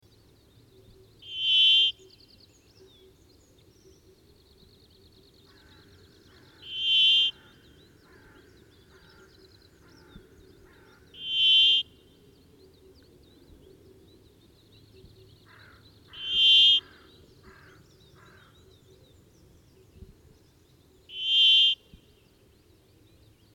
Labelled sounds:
Brambling (Fringilla montifringilla)
- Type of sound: song
- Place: ~20km S of Noyabrsk, Yamalo-Nenetskiy Autonomous Okrug, Russia, Russian Federation
- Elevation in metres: 100
- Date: 2009-06-22 03:47
- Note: Male, bird seen